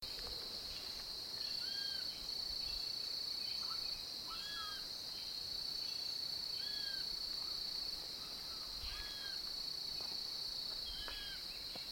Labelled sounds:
Swainson's Flycatcher (Myiarchus swainsoni)
- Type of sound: alarm call
- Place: Arroio do Meio, Rio Grande do Sul, Brazil
- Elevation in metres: 420
- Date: 2014-02-01 09:00